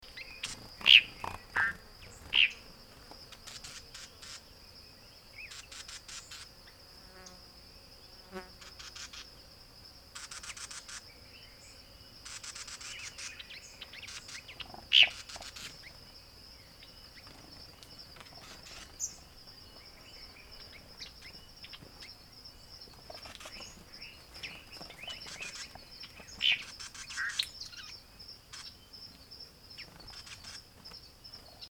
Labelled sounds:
Chinspot Batis (Batis molitor)
- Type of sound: begging call, call
- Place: Mutinondo Wilderness area, Northern Province, Zambia
- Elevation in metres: 1500
- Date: 2023-11-29
- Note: Adults + begging juvenile (continuous soft, rasping calls between typical AD calls)